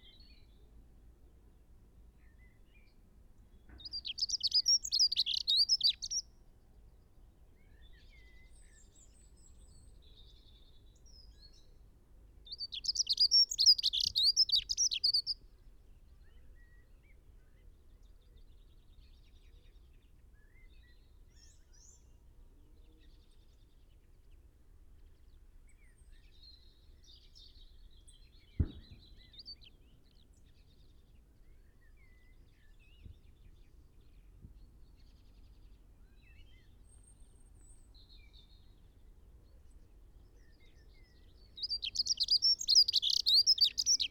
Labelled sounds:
Dunnock (Prunella modularis)
- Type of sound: song